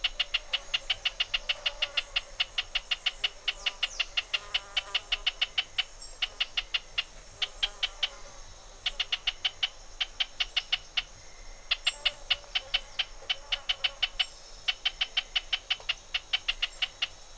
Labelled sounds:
Pinto's Spinetail (Synallaxis infuscata)
- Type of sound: song